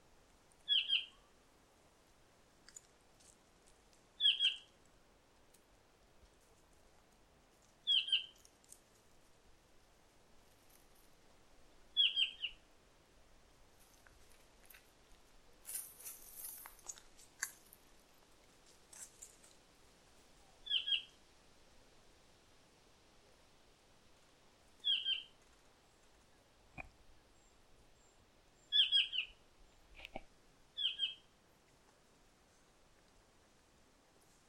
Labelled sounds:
Eurasian Golden Oriole (Oriolus oriolus)
- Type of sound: call